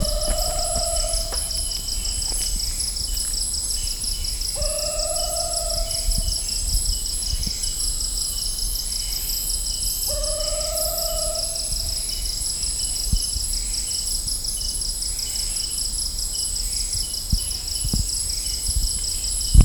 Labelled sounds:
Large Frogmouth (Batrachostomus auritus)
- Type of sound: song
- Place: Taman Negara, Sungai Relau, Merapoh, Pahang, Malaysia
- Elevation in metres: 180
- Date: 2024-04-05 20:06